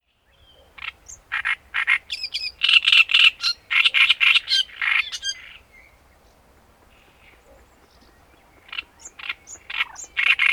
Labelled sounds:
Great Reed Warbler (Acrocephalus arundinaceus)
- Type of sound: song
- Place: Mantova, Provincia di Mantova, Lombardia, Italy
- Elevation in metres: 20
- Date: 2020-05-07 20:00